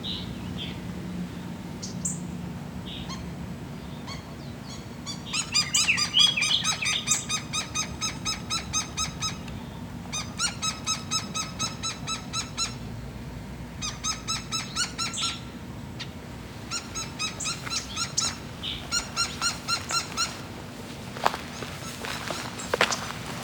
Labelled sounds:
Gila Woodpecker (Melanerpes uropygialis)
- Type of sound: call
- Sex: male
- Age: adult
- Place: Todos Santos, La Paz, Baja California Sur, Mexico
- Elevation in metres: 20
- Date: 2023-02-23 8:26